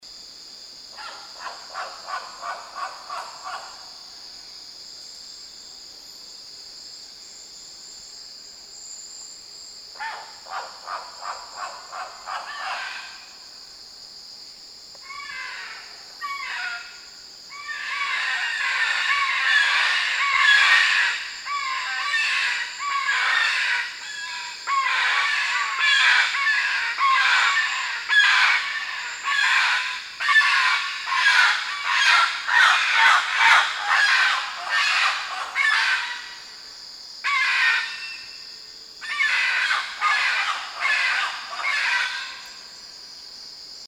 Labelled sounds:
Red-throated Caracara (Ibycter americanus)
- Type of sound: alarm call, call
- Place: Saül, French Guiana
- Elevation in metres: 220
- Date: 2015-02-20 9:11
- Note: At least three birds